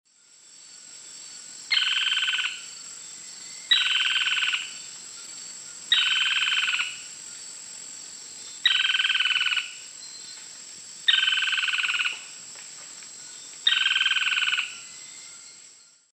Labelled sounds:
Olive-backed Foliage-gleaner (Automolus infuscatus)
- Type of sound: song
- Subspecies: infuscatus
- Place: Sucumbíos: 'La Selva Jungle Lodge', n bank Río Napo, Ecuador
- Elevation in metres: 220